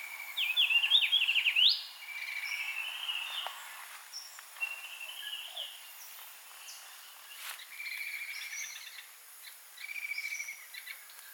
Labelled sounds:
Black-ringed White-eye (Zosterops anomalus)
- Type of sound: song